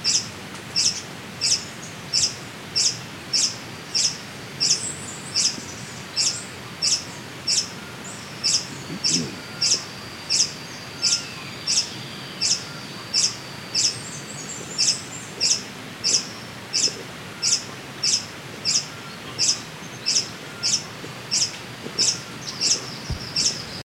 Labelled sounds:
White-whiskered Hermit (Phaethornis yaruqui)
- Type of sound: song